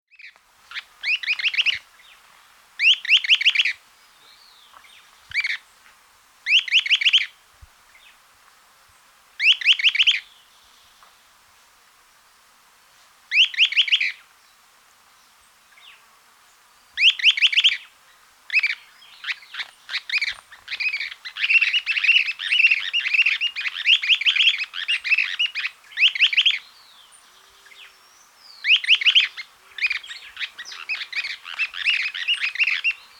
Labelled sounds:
Sooty-headed Tyrannulet (Phyllomyias griseiceps)
- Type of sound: song
- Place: Laguna Pedro Palo, Cundinamarca, Colombia
- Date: 2010-01-05 13:00